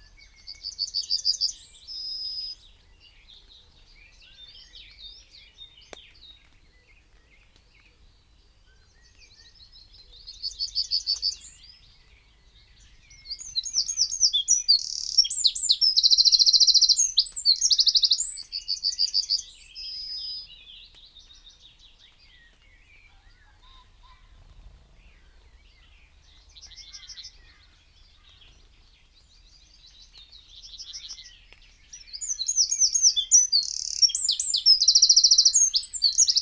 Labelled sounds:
Yellowhammer (Emberiza citrinella)
- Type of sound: song